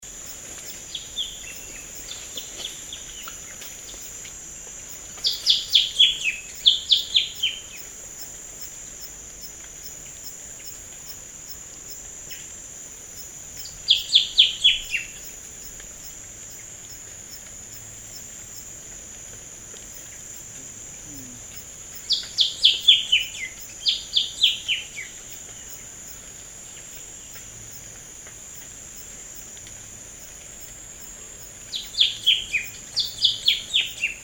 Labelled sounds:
Obscure Honeyeater (Caligavis obscura)
- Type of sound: call
- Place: Km14 Boystown Road, Kiunga, Western Province, Papua New Guinea
- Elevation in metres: 30
- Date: 2007-06-29 09:18
- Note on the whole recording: Same individual as XC408782